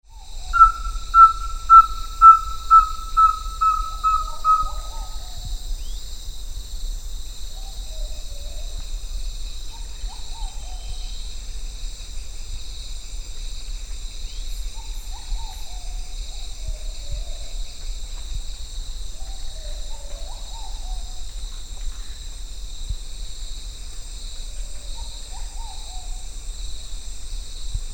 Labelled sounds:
Rusty-belted Tapaculo (Liosceles thoracicus)
- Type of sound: song
- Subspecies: erithacus
- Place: Madre Selva, Loreto, Peru
- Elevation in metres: 100
- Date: 2009-05-03 14:45